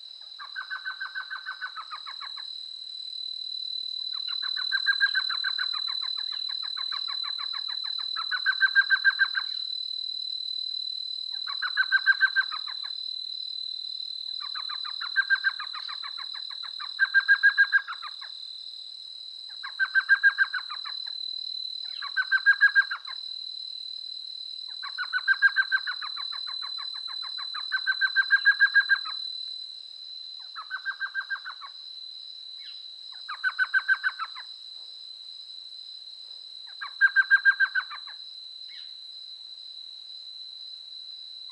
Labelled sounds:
Elf Owl (Micrathene whitneyi)